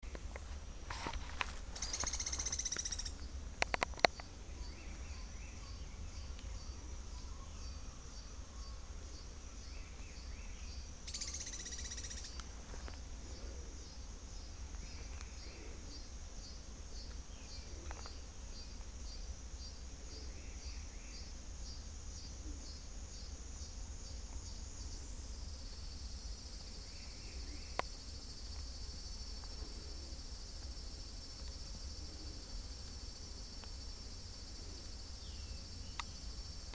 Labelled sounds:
Ochre-rumped Antbird (Drymophila ochropyga)
- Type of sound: call
- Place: Nazaré Paulista, São Paulo, Brazil
- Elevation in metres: 1000
- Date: 2014-11-19 18:30